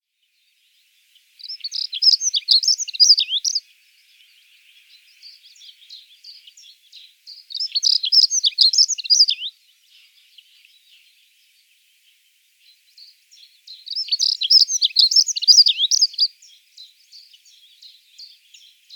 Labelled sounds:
Dunnock (Prunella modularis)
- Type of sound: song
- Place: Suederholmer Moor, Heide, Dithmarschen, Germany
- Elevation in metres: 1
- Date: 2011-04-15
- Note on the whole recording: in degenerated bog with shrubs